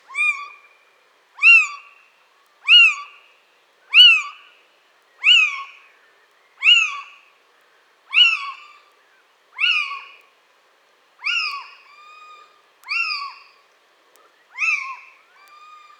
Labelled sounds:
Little Owl (Athene noctua)
- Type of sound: song
- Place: Villepreux, Yvelines, Île-de-France, France
- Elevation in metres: 80
- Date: 2020-03-17 05:30